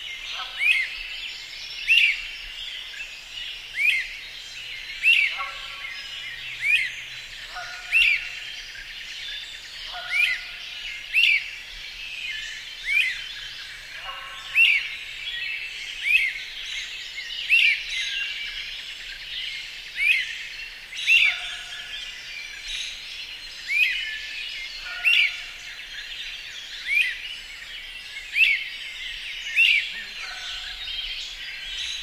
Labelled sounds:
Great Crested Flycatcher (Myiarchus crinitus)
- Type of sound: dawn song